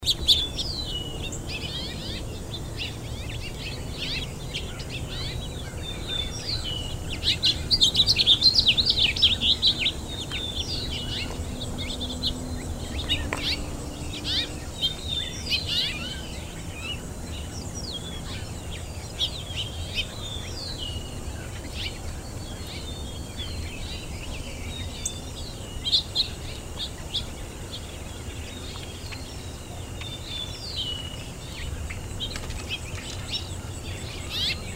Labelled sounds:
House Finch (Haemorhous mexicanus)
- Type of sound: call, song
- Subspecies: frontalis
- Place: Seven Islands Wildlife Refuge, Knoxville, Tennessee, United States
- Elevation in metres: 200
- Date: 2011-10-26
- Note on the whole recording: A group of about 10 birds in some cedars